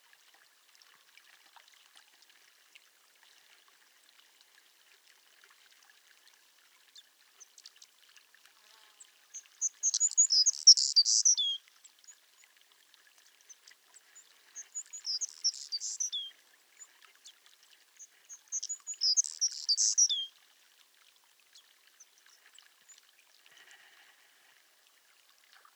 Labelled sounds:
Savannah Sparrow (Passerculus sandwichensis)
- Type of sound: song